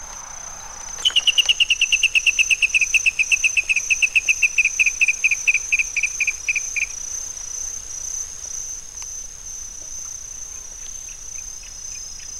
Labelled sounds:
Russet-crowned Crake (Rufirallus viridis)
- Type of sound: song
- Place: Soldier's Monument area, Bolivar, Venezuela
- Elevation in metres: 1200
- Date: 2002-07-25 17:00
- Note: ID certainty 100%. (Archiv. tape 153 side A track 11 seq. A)